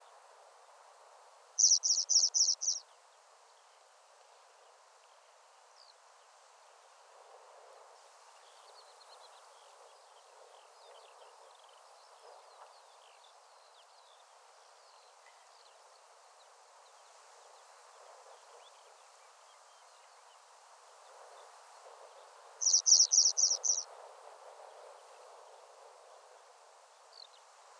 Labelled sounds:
Pallas's Reed Bunting (Emberiza pallasi)
- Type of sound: call, song
- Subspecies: lydiae
- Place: Dzhidinsky District, Buryatia, Russian Federation
- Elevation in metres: 600
- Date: 2019-05-28 08:30